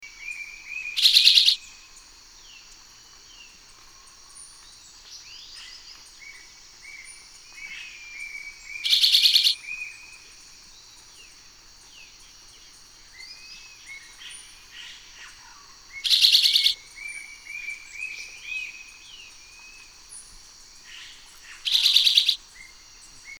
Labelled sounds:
Rufous-bellied Euphonia (Euphonia rufiventris)
- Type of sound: call
- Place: Yasuní Research Station, Parque Nacional Yasuní, Orellana, Ecuador
- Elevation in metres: 250
- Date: 2011-01-08 07:00